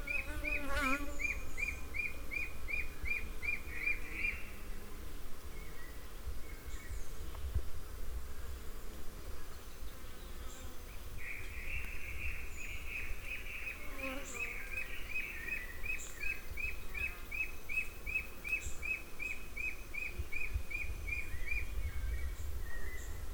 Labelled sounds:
Rusty-breasted Nunlet (Nonnula rubecula)
- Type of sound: song